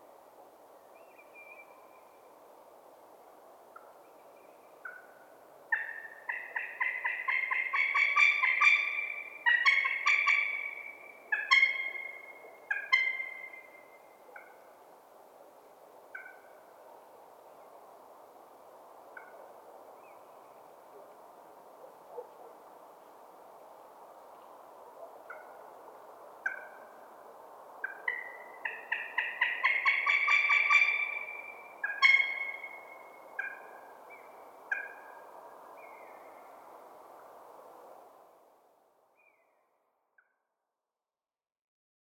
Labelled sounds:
Northern Goshawk (Accipiter gentilis)